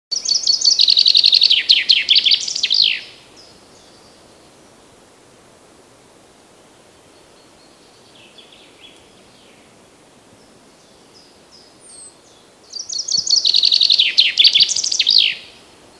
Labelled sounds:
Common Chaffinch (Fringilla coelebs)
- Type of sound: song
- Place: Augsburg, Siebentischwald, Mondschein Geräumt, Germany
- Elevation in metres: 504
- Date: 2011-05-28